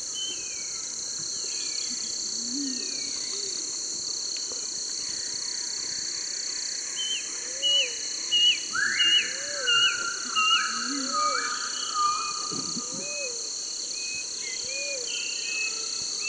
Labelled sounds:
Brush Cuckoo (Cacomantis variolosus)
- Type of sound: song